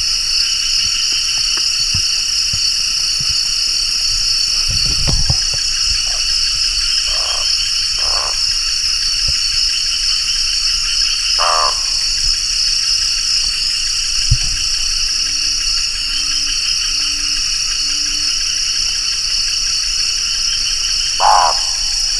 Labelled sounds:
Biak Scops Owl (Otus beccarii)
- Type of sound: call